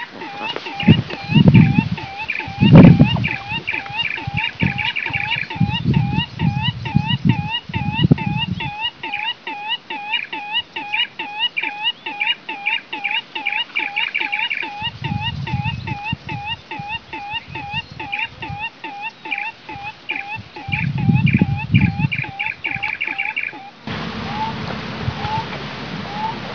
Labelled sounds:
Red-chested Flufftail (Sarothrura rufa)
- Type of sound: call
- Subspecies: rufa
- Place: KwaMhlanga, Nkangala, Mpumalanga, South Africa
- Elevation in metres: 1300
- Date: 2013-01-19 08:30